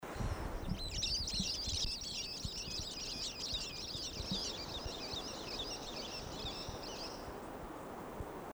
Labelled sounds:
White-collared Swift (Streptoprocne zonaris)
- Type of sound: call
- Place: SE Maldonado, Carchi, Ecuador
- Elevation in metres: 2200
- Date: 1997-08-01 18:20
- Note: Natural vocalizations from flock of 15-20 performing a bunched chase at dusk